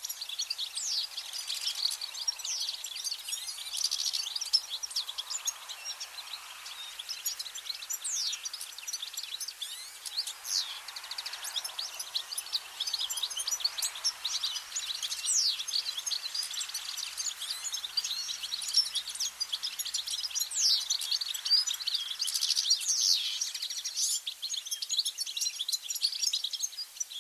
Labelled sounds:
European Goldfinch (Carduelis carduelis)